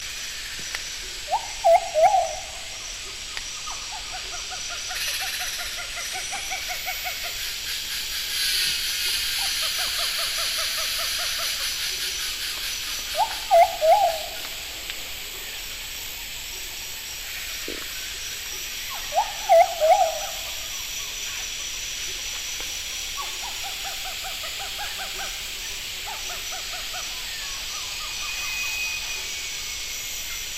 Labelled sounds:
Plumbeous Pigeon (Patagioenas plumbea)
- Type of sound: song
- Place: Gareno Lodge, Napo, Ecuador
- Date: 2006-02-17 12:00
- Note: ID certainty 100%. (Archiv. tape 192 side B track 46 seq. A)